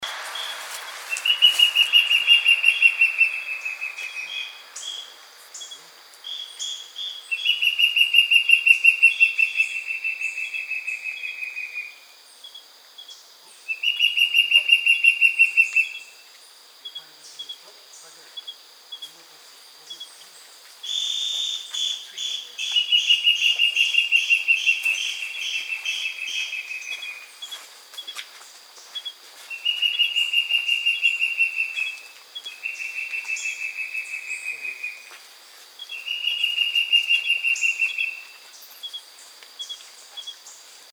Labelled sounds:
Western Fire-eye (Pyriglena maura)
- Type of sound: song
- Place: Afluente, San Martin, Peru
- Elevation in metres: 1400
- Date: 2013-06-29 10:00
- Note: Probably natural song from a pair in understory (2-3m up) of subtropical/upper tropical forest beside road